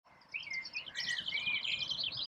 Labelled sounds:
Common Blackbird (Turdus merula)
- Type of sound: song
- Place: Ascona, Locarno, Ticino, Switzerland
- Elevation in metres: 200
- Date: 2017-06-06 12:00